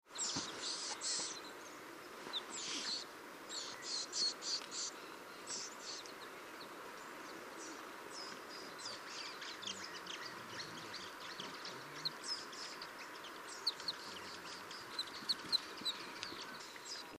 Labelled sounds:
Mountain Robin (Petroica bivittata)
- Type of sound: call
- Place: Lake Habbema, Snow Mountains, Papua, Indonesia
- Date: 2009-07-18